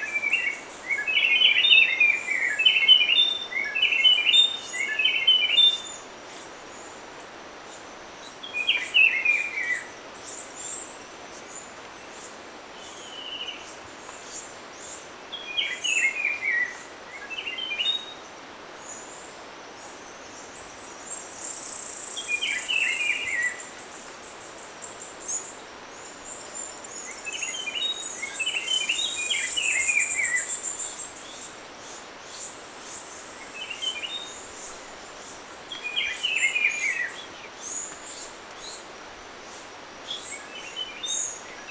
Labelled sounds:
Black-billed Peppershrike (Cyclarhis nigrirostris)
- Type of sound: song